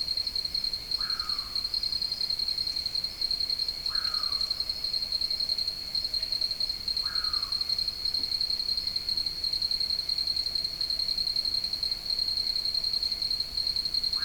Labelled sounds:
Ocellated Poorwill (Nyctiphrynus ocellatus)
- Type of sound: song